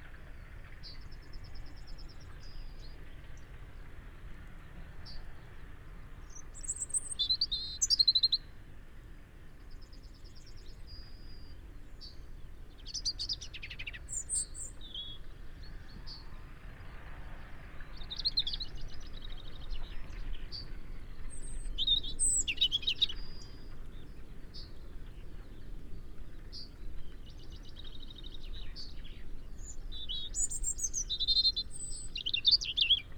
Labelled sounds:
European Robin (Erithacus rubecula)
- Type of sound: song